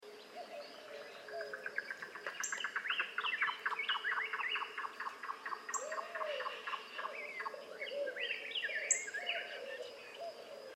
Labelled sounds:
Yellow-billed Cuckoo (Coccyzus americanus)
- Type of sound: call
- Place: Cañón Cieneguilla, Alamos, Sonora, MX, Mexico
- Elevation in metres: 400
- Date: 2019-07-25 07:48
- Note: a.k.a. C. a. occidentalis